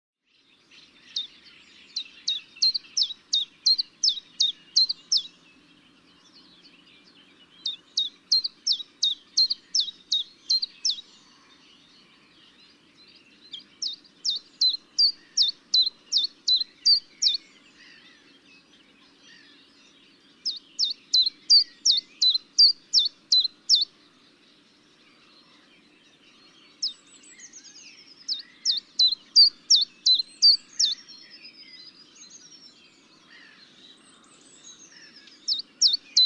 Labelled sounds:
Common Chiffchaff (Phylloscopus collybita)
- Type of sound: song
- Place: Réserve Naturelle Du Haut Geer (near Geer), Liège, Wallonie, Belgium
- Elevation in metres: 130
- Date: 2019-06-01 06:30